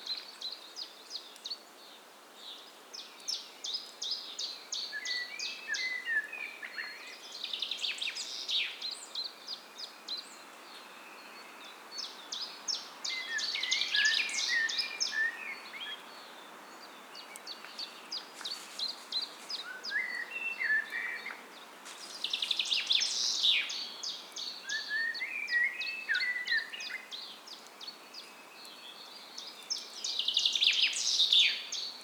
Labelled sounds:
Common Chaffinch (Fringilla coelebs)
- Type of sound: song